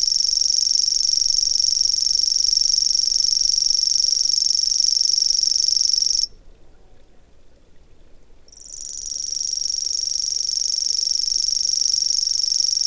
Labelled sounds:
Common Grasshopper Warbler (Locustella naevia)
- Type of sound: song